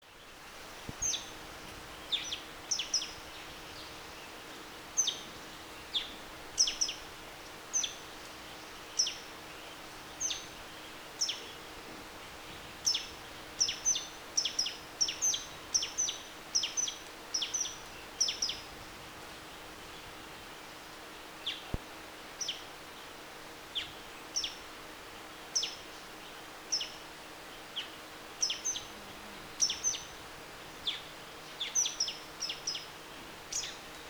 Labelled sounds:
Mountain Bulbul (Ixos mcclellandii)
- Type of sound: call
- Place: Sanqing Shan, Jiangxi, China
- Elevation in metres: 850
- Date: 2010-10-02 12:00